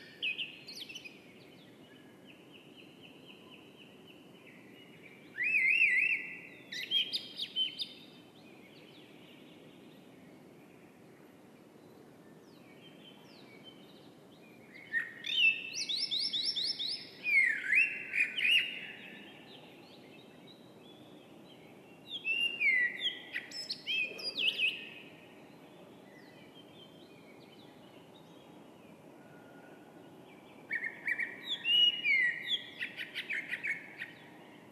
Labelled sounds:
Chinese Blackbird (Turdus mandarinus)